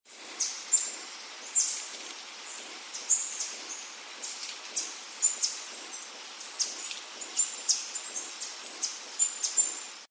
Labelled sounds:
Tennessee Warbler (Leiothlypis peregrina)
- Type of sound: call
- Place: Inter. del Bosque, Nicaragua
- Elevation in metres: 500